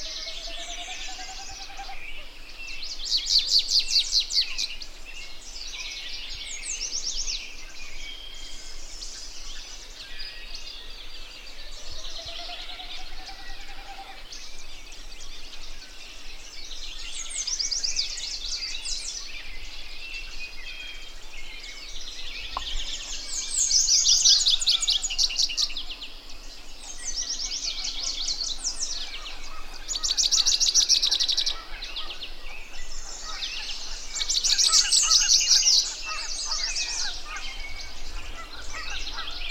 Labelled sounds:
American Goldfinch (Spinus tristis)
- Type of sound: song